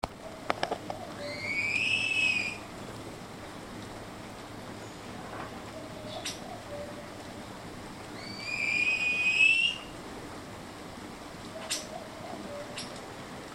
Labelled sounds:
Southern Cassowary (Casuarius casuarius)
- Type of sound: alarm call
- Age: juvenile
- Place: Cassowary House, Kuranda, Queensland, Australia
- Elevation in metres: 360
- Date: 2013-03-19 16:00
- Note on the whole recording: The juvenile got separated from the parent and his two siblings, this is the usual distress call which often brings the male back very fast if he is in earshot. Only ever given as an anxiety or distress call, can be very loud when really upset